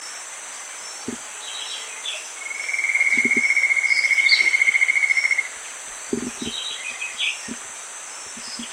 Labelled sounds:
Cinnamon-throated Woodcreeper (Dendrexetastes rufigula)
- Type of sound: song
- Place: Roura, Beauséjour, French Guiana
- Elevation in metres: 110
- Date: 2018-06-06 09:00